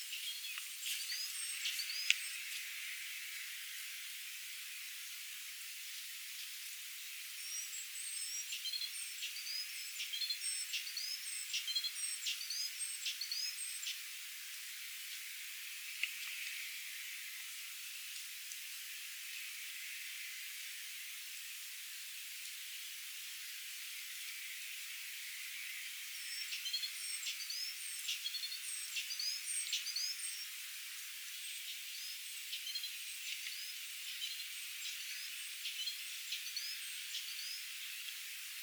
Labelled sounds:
Great Tit (Parus major)
- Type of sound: alarm call, subsong ?
- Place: Malzéville, Meurthe-et-Moselle, Grand Est, France
- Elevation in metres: 380
- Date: 2017-02-03 16:30